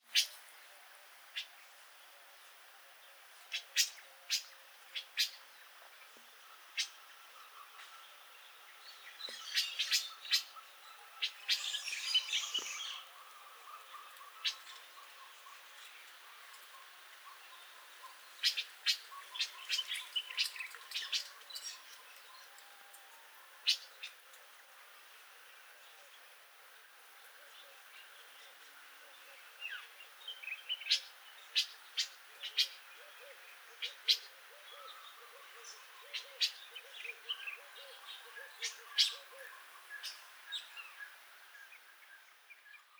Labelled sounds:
Black-necked Weaver (Ploceus nigricollis)
- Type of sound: call
- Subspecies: brachypterus
- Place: Kamobeul, Ziguinchor, Casamance, Senegal
- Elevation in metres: 10
- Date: 2019-01-19 08:30
- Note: 2-3 birds feeding in dense growth on edge of forest patch